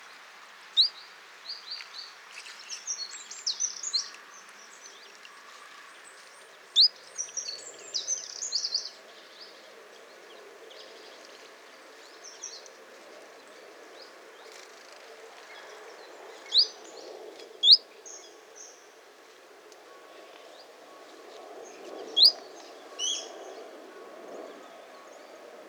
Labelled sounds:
Common Chiffchaff (Phylloscopus collybita)
- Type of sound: call
- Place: Herblay, Val-d'Oise, Île-de-France, France
- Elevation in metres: 20
- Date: 2019-11-24 08:30